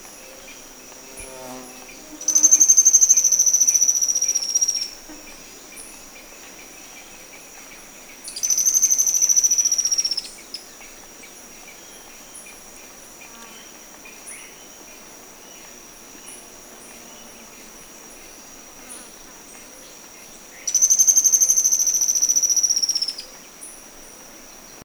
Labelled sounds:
White-wedged Piculet (Picumnus albosquamatus)
- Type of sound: canto